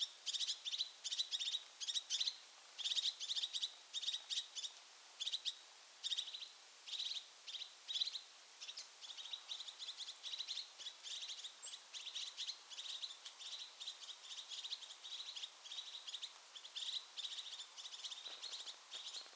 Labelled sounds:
European Crested Tit (Lophophanes cristatus)
- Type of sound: call